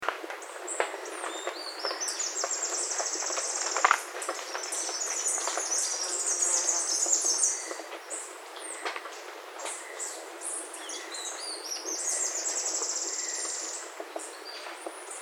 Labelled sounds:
Rufous-rumped Antwren (Euchrepomis callinota)
- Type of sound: song
- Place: Distrito Metropolitano de Quito, Pichincha, Ecuador
- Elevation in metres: 1900
- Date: 2014-07-08 10:30